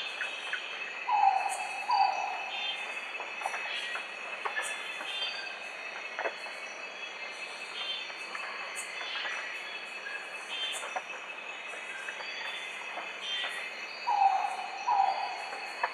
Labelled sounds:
Papuan Boobook (Ninox theomacha)
- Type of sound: song